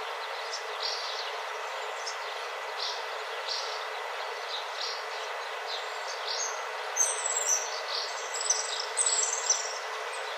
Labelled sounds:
Little Swift (Apus affinis)
- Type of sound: flight call